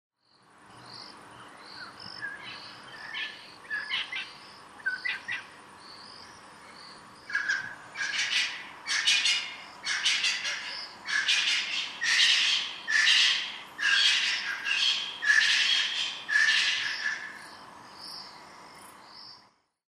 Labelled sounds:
Natal Spurfowl (Pternistis natalensis)
- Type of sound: song
- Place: Mopani area, Kruger National Park, Limpopo, South Africa
- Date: 2013-02-08 09:00